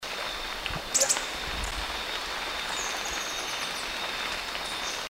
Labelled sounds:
Purple-crowned Fairy (Heliothryx barroti)
- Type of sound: call
- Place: Las Heliconias Lodge, Volcan Tenorio, Alajuela, Costa Rica
- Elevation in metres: 550
- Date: 2014-01-12 07:00
- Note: Recorded from the canopy platform between two walkways, two birds chasing each other just below the walkway